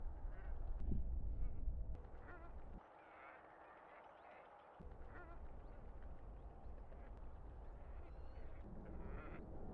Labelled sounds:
Glossy Ibis (Plegadis falcinellus)
- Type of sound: call
- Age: adult
- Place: Vila Franca de Xira, Vila Franca de Xira, Lisboa, Portugal
- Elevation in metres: 0002
- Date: 2022-01-11 13:30
- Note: Group of ibis feeding in a rice field